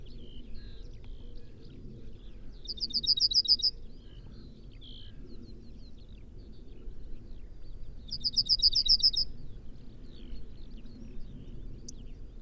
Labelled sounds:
Yellowhammer (Emberiza citrinella)
- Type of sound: song
- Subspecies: citrinella
- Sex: male
- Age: adult
- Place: Ryedale District, (near Helperthorpe), North Yorkshire, England, United Kingdom
- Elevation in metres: 90
- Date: 2020-03-09 06:29
- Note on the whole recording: Yellowhammer song ... parabolic with dpa 4060s to MixPre3 ... not filtered ... background noise